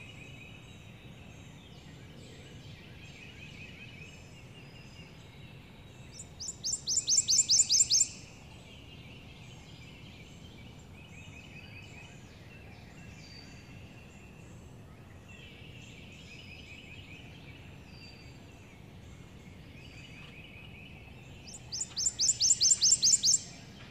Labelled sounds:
Prothonotary Warbler (Protonotaria citrea)
- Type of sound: song